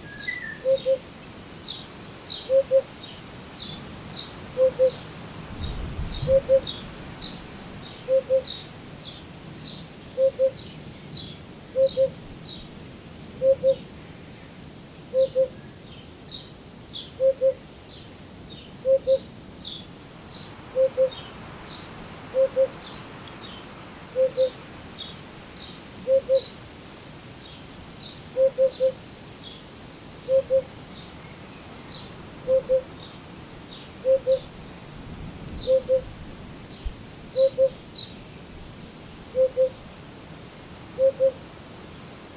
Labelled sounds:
Eurasian Hoopoe (Upupa epops)
- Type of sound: song